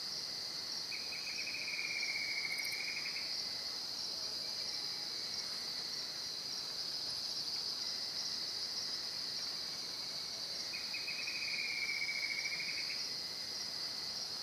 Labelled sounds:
Straight-billed Woodcreeper (Dendroplex picus)
- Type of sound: song
- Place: Condomínio Mansões do Araguaia - Nova Crixás, Goiás, Brazil
- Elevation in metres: 240
- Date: 2023-10-14 5:30